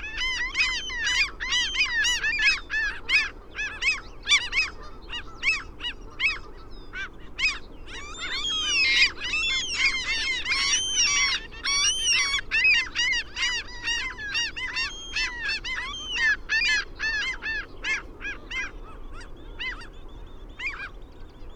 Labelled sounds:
Common Gull (Larus canus)